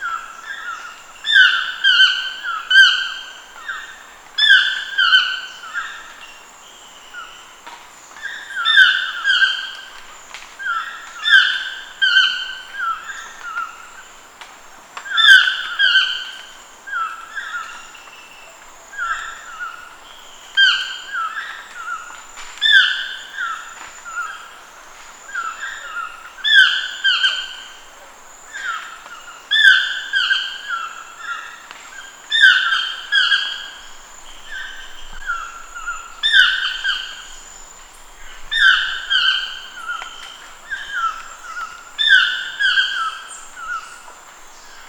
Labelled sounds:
Yellow-throated Toucan (Ramphastos ambiguus)
- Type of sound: song